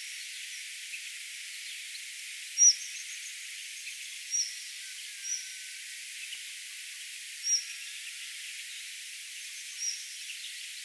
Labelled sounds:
Madagascar Stonechat (Saxicola sibilla)